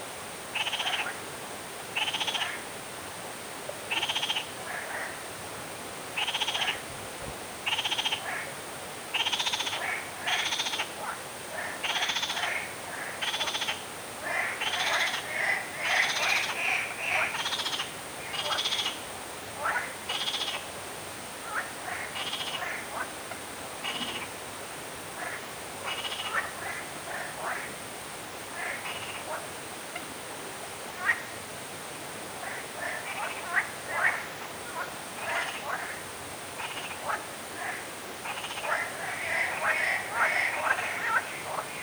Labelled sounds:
Levante water frog (Pelophylax bedriagae)